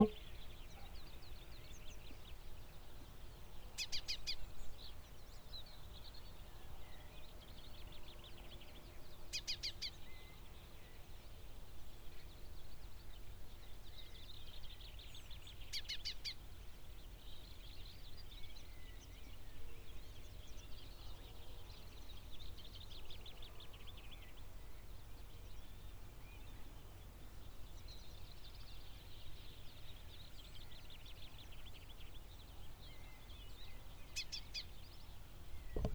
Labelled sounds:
Common Chaffinch (Fringilla coelebs)
- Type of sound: call, song
- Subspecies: moreletti
- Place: Pau Velho, Praia da Vitória, Azores, Portugal
- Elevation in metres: 440
- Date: 2023-04-05 09:01